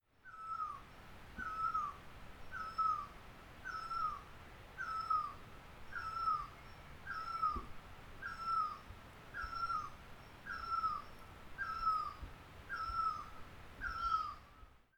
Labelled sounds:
Great Barbet (Psilopogon virens)
- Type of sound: song
- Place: Tura Peak, West Garo Hills, Meghalaya, India
- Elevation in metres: 900
- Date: 2020-02-10 15:00